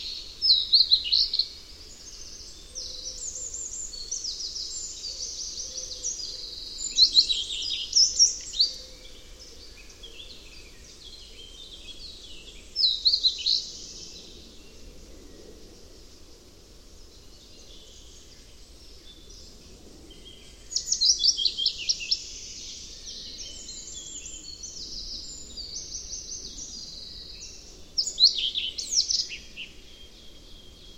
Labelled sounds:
Common Redstart (Phoenicurus phoenicurus)